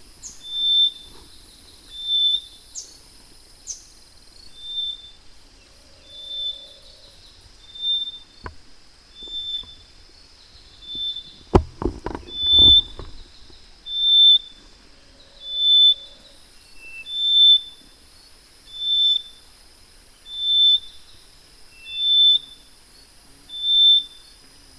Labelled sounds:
Black-faced Rufous Warbler (Bathmocercus rufus)
- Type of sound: song